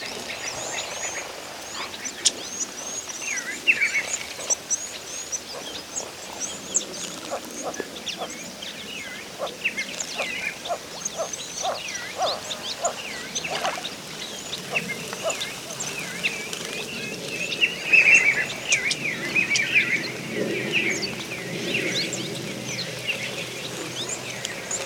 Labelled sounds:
Red-faced Mousebird (Urocolius indicus)
- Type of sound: call